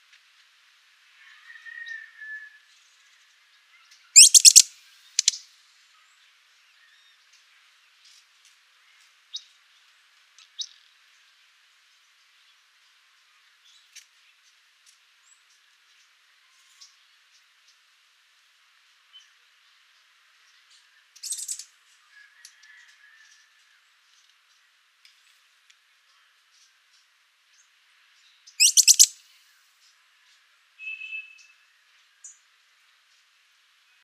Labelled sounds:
Violet-crowned Hummingbird (Leucolia violiceps)